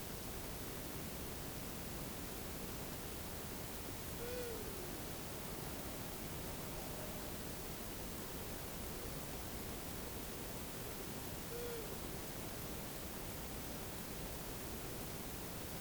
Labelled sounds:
Long-eared Owl (Asio otus)